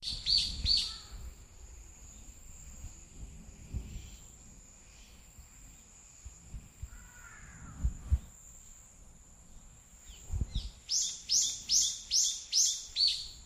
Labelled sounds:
Brown-eared Bulbul (Hypsipetes amaurotis)
- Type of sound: call
- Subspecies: ogawae
- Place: Kinsakubaru, Amami-Oshima, Kagoshima Prefecture, Japan
- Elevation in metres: 320
- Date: 2014-08-30 08:30